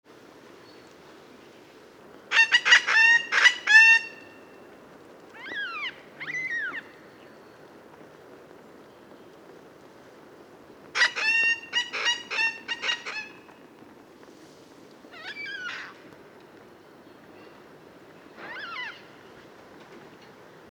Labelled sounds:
Black Currawong (Strepera fuliginosa)
- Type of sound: call
- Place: Derwent Bridge, Walls of Jerusalem NP Tas, Australia
- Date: 2012-01-05 13:06